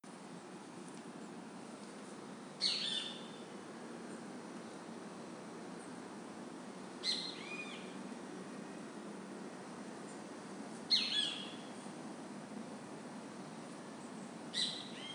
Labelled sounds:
Great Kiskadee (Pitangus sulphuratus)
- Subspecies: rufipennis
- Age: adult
- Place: Res. Atalaya, calle Chulavista, urb. Chulavista, mun. Baruta, Ccs, Miranda, Venezuela
- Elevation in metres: 950
- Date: 2020-01-29 15:37
- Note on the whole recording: Llamados-calls